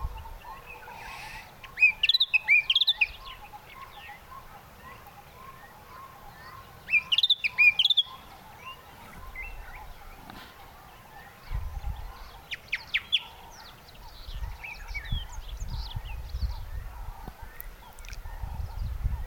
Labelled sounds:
Chestnut-vented Warbler (Curruca subcoerulea)
- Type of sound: song